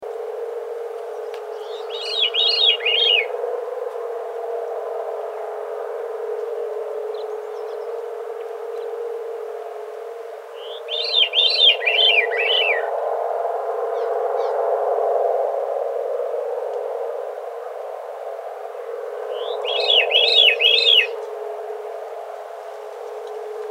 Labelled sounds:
Veery (Catharus fuscescens)
- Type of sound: song
- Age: adult
- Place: CR 30, Jackson County, Colorado, United States
- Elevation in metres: 2600
- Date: 2020-07-10 18:05
- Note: Highpass filter applied. Song emanating from thick willows along Michigan Creek